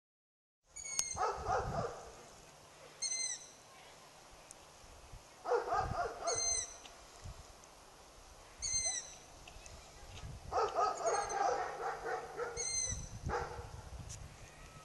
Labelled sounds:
Long-eared Owl (Asio otus)
- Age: juvenile
- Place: Merhavim Regional Council (near Klahim), Southern District, Israel
- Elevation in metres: 180
- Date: 2013-05-03 20:30
- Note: The bloody dogs never stopped barking... Sorry